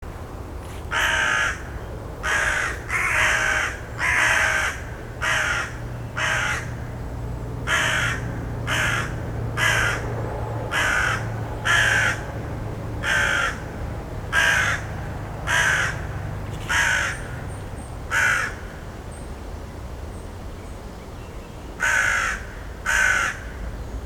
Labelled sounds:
Hooded Crow (Corvus cornix)
- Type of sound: alarm call
- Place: Cheboksary, gorod Cheboksary, Chuvashia, Russian Federation
- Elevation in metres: 180
- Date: 2015-06-29 13:00